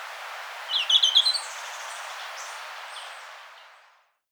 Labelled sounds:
Choco Tyrannulet (Zimmerius albigularis)
- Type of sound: song
- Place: Distrito Metropolitano de Quito, Pichincha, Ecuador
- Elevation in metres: 1600
- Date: 2017-09-26 08:00